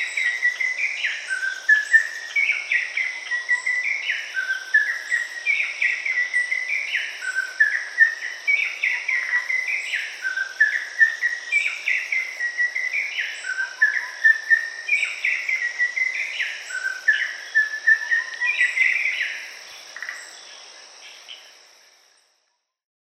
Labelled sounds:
Sri Lanka Spurfowl (Galloperdix bicalcarata)
- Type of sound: song